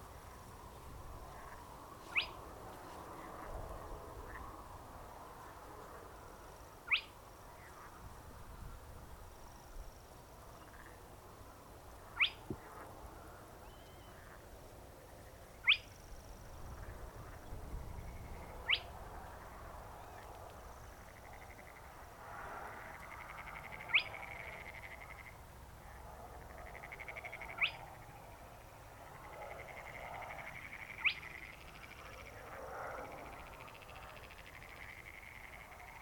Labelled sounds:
Spotted Crake (Porzana porzana)
- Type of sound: song